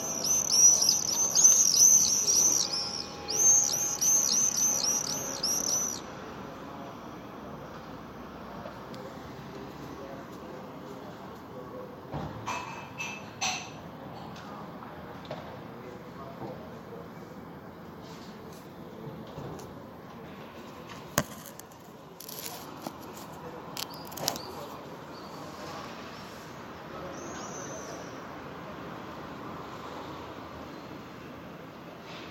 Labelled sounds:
Common Swift (Apus apus)
- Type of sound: duet